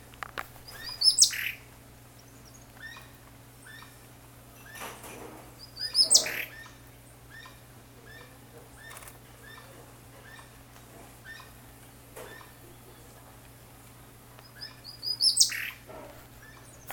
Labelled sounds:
Bay Wren (Cantorchilus nigricapillus)
- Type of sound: song
- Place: Rancho Naturalista, Costa Rica
- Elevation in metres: 1000
- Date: 2018-03-09 07:30